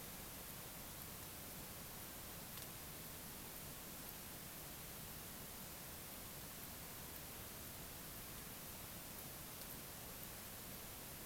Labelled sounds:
Black-crowned Night Heron (Nycticorax nycticorax)
- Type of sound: nocturnal flight call